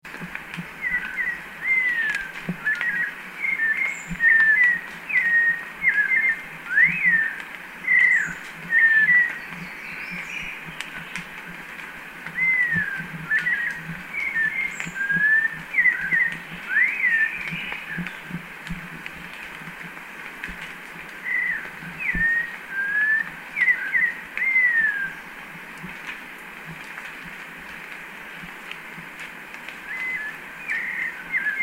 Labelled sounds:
White-necked Thrush (Turdus albicollis)
- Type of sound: song
- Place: APA Capivari Monos, São Paulo, SP, Brazil
- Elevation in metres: 700
- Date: 2012-01-04 08:00